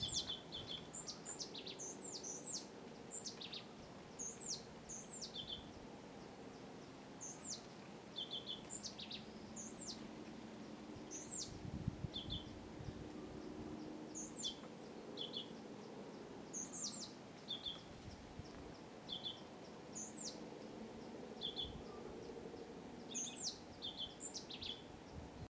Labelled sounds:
Yellow-throated Euphonia (Euphonia hirundinacea)